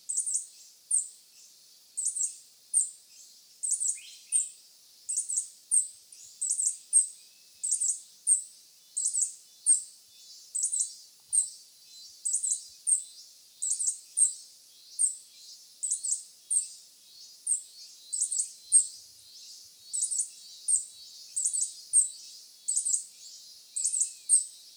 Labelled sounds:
Great-billed Hermit (Phaethornis malaris)
- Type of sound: song